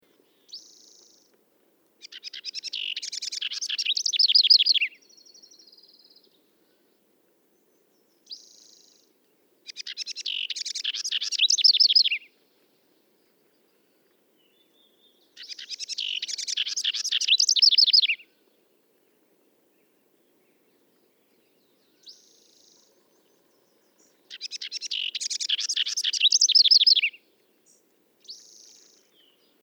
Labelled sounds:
House Wren (Troglodytes aedon)
- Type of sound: song
- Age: adult
- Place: Deadwood Road, Placer County, California, United States
- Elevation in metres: 1500
- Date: 2021-06-10 06:56